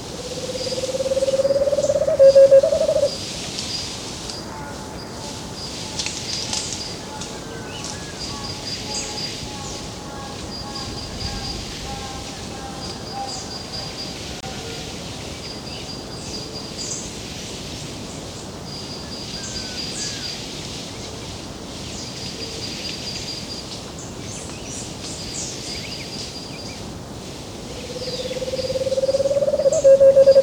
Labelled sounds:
Scaled Antpitta (Grallaria guatimalensis)
- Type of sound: song